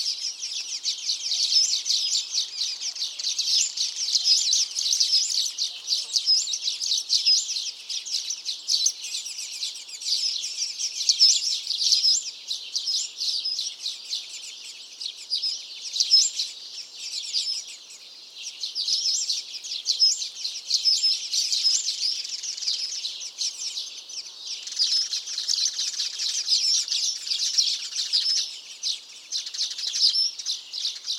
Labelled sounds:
Spanish Sparrow (Passer hispaniolensis)